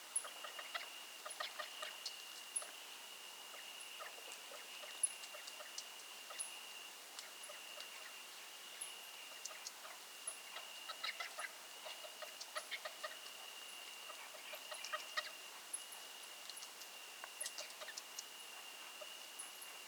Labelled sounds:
Griffon Vulture (Gyps fulvus)
- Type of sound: call